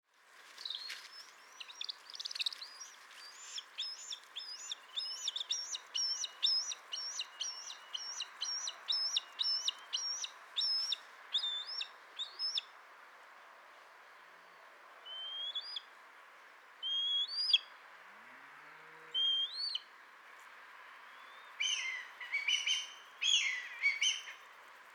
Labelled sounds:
Black Kite (Milvus migrans)
- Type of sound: begging call, hatchling or nestling
- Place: Västra Götaland, Sweden
- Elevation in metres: 160
- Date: 2019-07-18 10:55